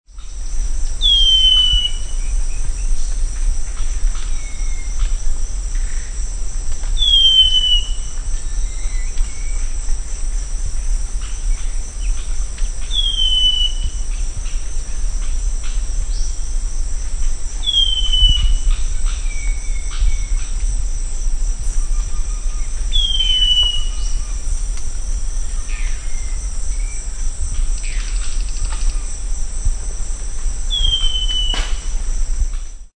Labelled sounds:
Collared Gnatwren (Microbates collaris)
- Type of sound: Song?
- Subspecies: perlatus
- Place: Otorongo Lodge, Loreto, Peru
- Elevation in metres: 100
- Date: 2010-06-27 11:20
- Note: With an understory flock